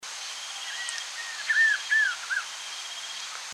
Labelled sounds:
Chaco Puffbird (Nystalus striatipectus)
- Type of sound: song
- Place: Rio Pirai - semi-arid foothills of Andes near Sant, Bolivia
- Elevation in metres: 420
- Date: 1992-01-12 16:40